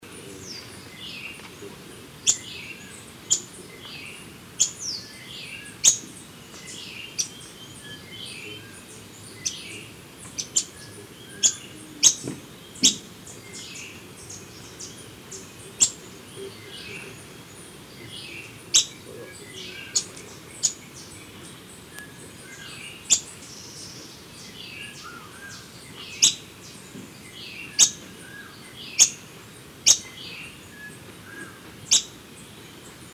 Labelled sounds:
Montane Foliage-gleaner (Anabacerthia striaticollis)
- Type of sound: call, calls
- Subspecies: montana
- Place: Napo: Cord. de los Guacamayos (1700-1800 m), Ecuador
- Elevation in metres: 1700
- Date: 1992-09-15 06:00